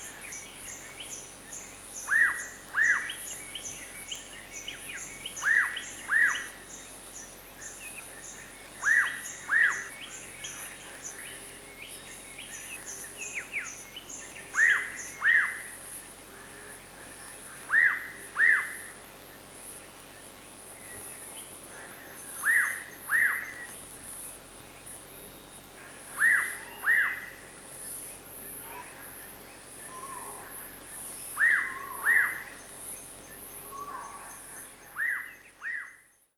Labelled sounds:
Hooded Pitta (Pitta sordida)
- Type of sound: song